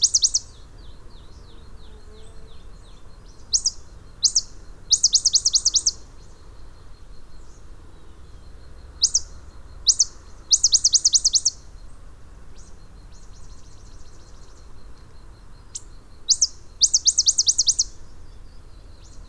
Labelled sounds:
Bridled Sparrow (Peucaea mystacalis)
- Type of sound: song